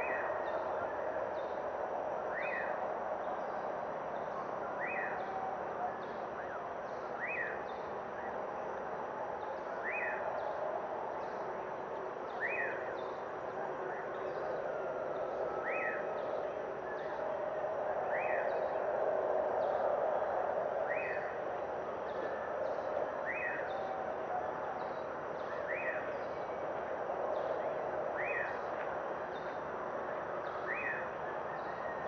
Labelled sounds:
Pauraque (Nyctidromus albicollis)
- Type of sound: song